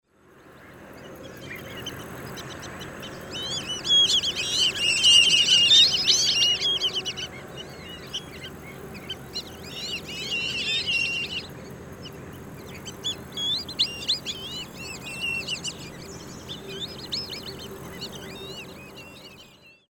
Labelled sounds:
Black-bellied Whistling Duck (Dendrocygna autumnalis)
- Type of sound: call
- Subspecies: autumnalis
- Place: El Oro: 4 km N of Santa Rosa, Ecuador
- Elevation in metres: 80
- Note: Moore et al. 2013: Bird Sounds of Ecuador DVD Huge flock